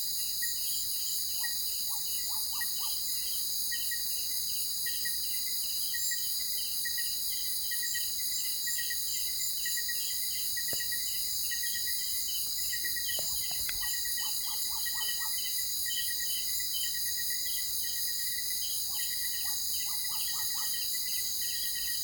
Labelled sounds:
Bates's Nightjar (Caprimulgus batesi)
- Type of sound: song